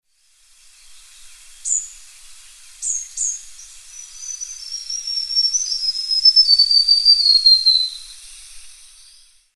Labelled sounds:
White-rimmed Warbler (Myiothlypis leucoblephara)
- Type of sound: song
- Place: Uruguai, Misiones, Argentina
- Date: 2006-02-08